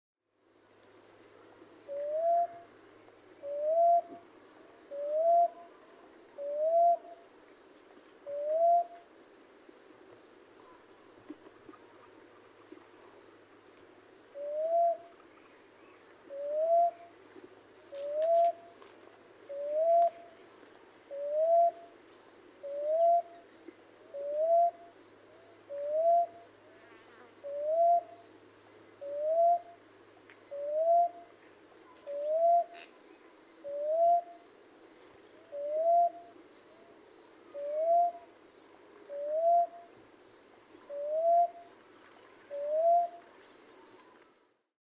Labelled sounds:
Common Ground Dove (Columbina passerina)
- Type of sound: song
- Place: Sabanitas, Inirida, Guainia, Colombia
- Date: 2021-11-23 10:00